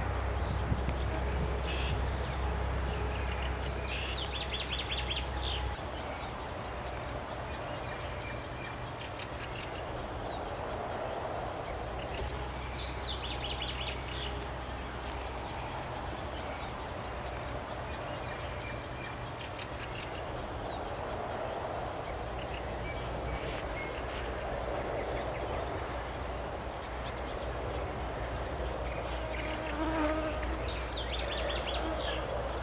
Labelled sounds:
Common Chaffinch (Fringilla coelebs)